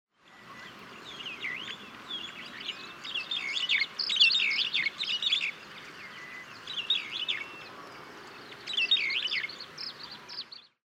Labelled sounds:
Superb Starling (Lamprotornis superbus)
- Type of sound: call
- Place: Same - Kisiwani road, Kilimanjaro, Tanzania
- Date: 2019-11-06 17:30